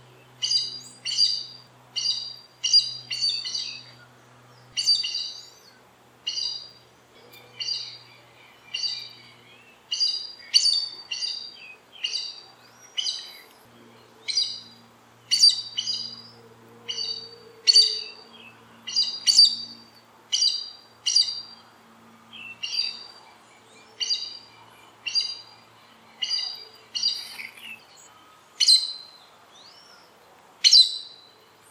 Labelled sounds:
Chestnut-eared Aracari (Pteroglossus castanotis)
- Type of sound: song
- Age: adult
- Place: Cristianópolis, Fazenda Marco Polo - Goiás, Brazil
- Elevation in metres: 800
- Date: 2022-07-09 7:50